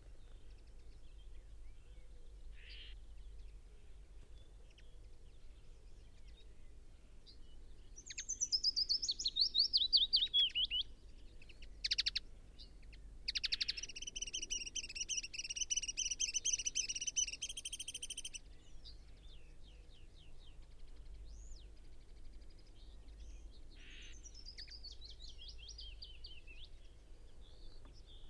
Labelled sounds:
Willow Warbler (Phylloscopus trochilus)
- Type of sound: song